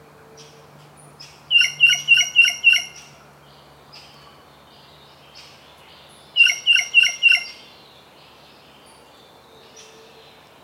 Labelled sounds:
Green Jay (Cyanocorax luxuosus)